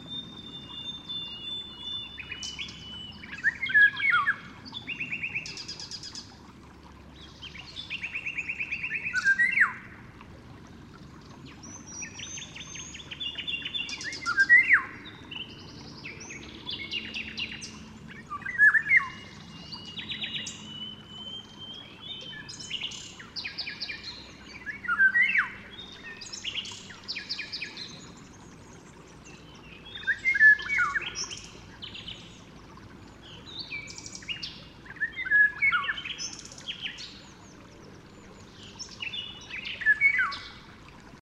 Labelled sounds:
Eurasian Golden Oriole (Oriolus oriolus)
- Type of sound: song